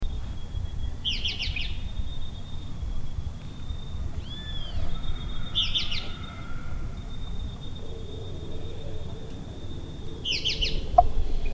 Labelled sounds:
Fuscous Flycatcher (Cnemotriccus fuscatus)
- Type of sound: call, song
- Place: Três Lagoas, Mato Grosso do Sul, Brazil
- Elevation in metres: 320
- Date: 2012-06-30 06:30
- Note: FNJV 29980 - Casa da Floresta